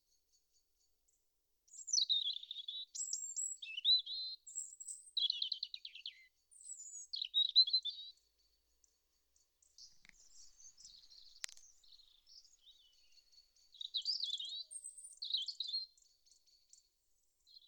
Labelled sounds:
European Robin (Erithacus rubecula)
- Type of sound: song